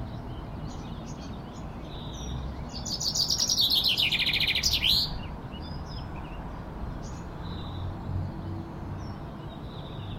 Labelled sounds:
Common Chaffinch (Fringilla coelebs)
- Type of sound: song